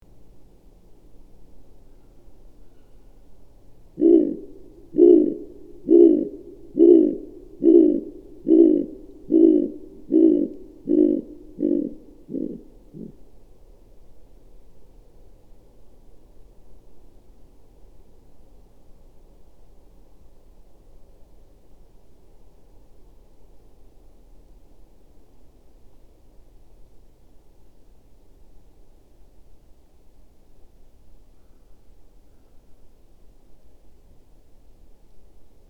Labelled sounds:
Great Grey Owl (Strix nebulosa)
- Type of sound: song
- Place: Uppland, Sweden
- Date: 2024-03-24 00:09
- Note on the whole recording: SNR 58dB(ISO/ITU)